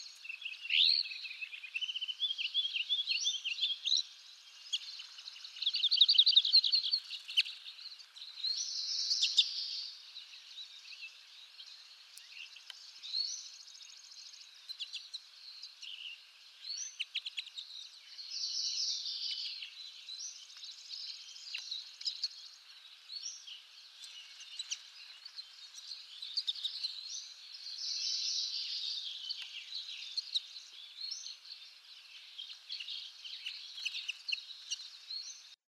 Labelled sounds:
Cassia Crossbill (Loxia sinesciuris)